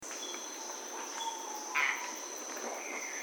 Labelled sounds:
Golden-winged Manakin (Masius chrysopterus)
- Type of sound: call
- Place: Reserva Mangaloma, Pichincha, Ecuador
- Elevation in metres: 850
- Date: 2014-07-06 09:00